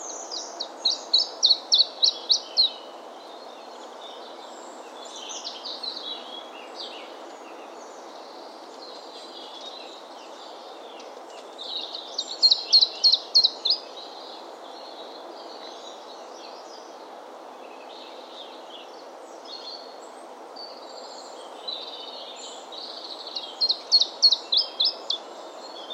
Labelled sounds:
Iberian Chiffchaff (Phylloscopus ibericus)
- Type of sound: subsong